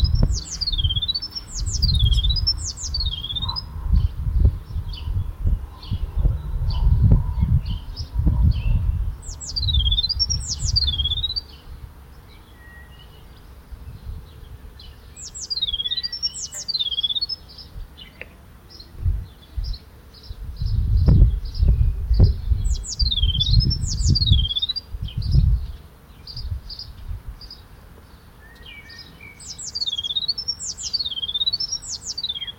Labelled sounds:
Eurasian Blue Tit (Cyanistes caeruleus)